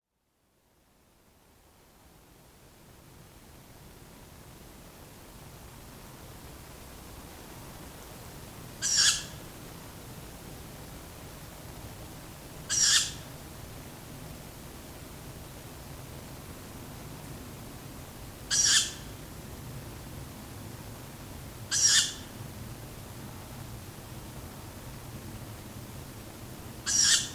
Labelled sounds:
Tawny Owl (Strix aluco)
- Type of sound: begging call
- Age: juvenile
- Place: Cannock Chase, Staffordshire, England, United Kingdom
- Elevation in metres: 190
- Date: 2022-08-06 01:30
- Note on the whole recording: Unattended audiomoth recording